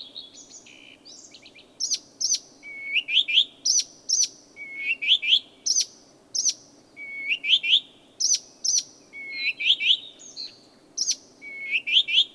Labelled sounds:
Blyth's Reed Warbler (Acrocephalus dumetorum)